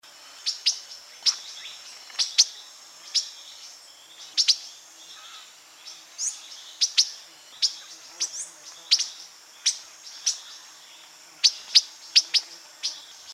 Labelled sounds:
Silver-beaked Tanager (Ramphocelus carbo)
- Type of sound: call
- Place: Santa Rosa do Purus, Acre, Brazil
- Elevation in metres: 230
- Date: 2008-08-07 9:21
- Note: DCB 629-8a